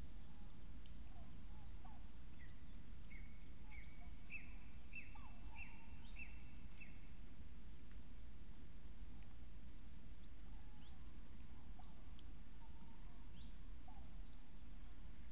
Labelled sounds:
Greater Spotted Eagle (Clanga clanga)